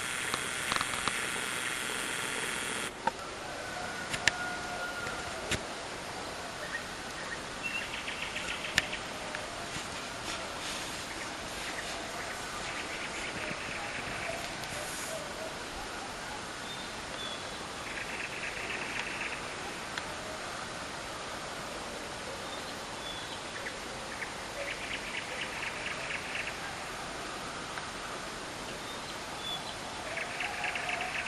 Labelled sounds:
Thrush Nightingale (Luscinia luscinia)
- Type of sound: song